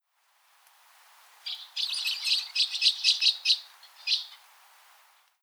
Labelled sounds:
Eurasian Tree Sparrow (Passer montanus)
- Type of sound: call
- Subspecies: montanus
- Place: Järveküla, Tarvastu Parish, Viljandi County, Estonia
- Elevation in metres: 50
- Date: 2020-12-31 13:30
- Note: Chetcalls from a flock. HPF NR